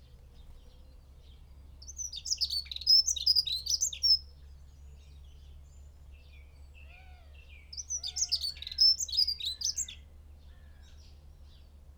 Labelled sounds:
Dunnock (Prunella modularis)
- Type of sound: song
- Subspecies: occidentalis
- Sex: male
- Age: adult
- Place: Ryedale District (near Helperthorpe), North Yorkshire, England, United Kingdom
- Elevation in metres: 80
- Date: 2023-02-06 08:45